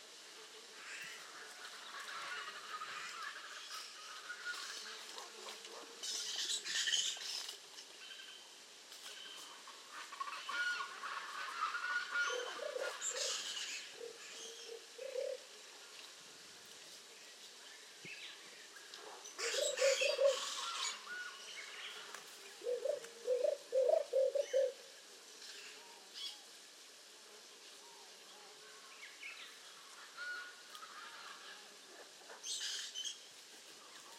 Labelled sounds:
Russet-crowned Motmot (Momotus mexicanus)
- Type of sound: call